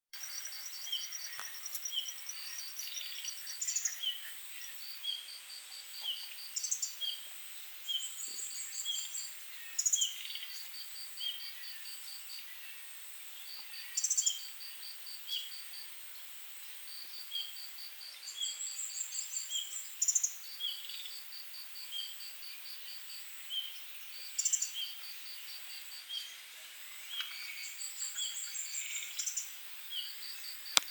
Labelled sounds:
Yellow-rumped Flycatcher (Ficedula zanthopygia)
- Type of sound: call
- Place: Kecamatan Nyalindung, Kabupaten Sukabumi, Jawa Barat, Indonesia
- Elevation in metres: 800
- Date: 2023-10-17 11:30